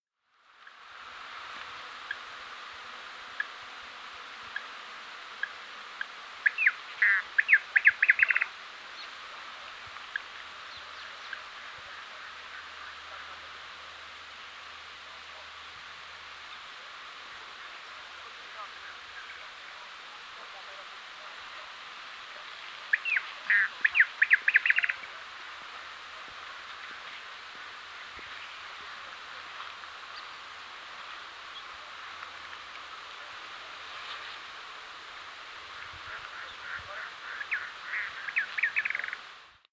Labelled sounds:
Many-colored Rush Tyrant (Tachuris rubrigastra)
- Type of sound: song
- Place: Huacarpay lake, Cuzco, Peru
- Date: 2009-07-18 08:30
- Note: ID certainty 100%. (Archiv. tape 541 side A track 11 seq. A)